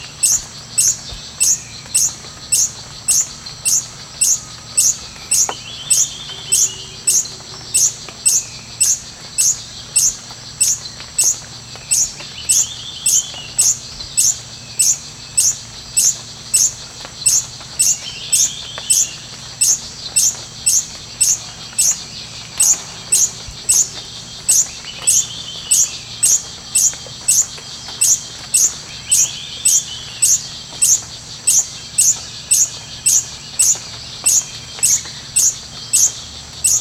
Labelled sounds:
Long-billed Hermit (Phaethornis longirostris)